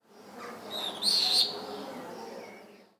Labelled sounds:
Pallid Swift (Apus pallidus)
- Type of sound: call
- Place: Cordes-sur-Ciel, Tarn, Occitanie, France
- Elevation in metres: 280
- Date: 2018-05-24 20:30